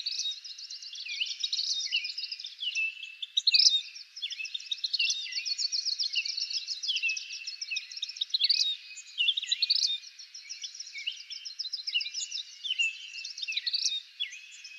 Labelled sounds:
Summer Tanager (Piranga rubra)
- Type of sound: dawn song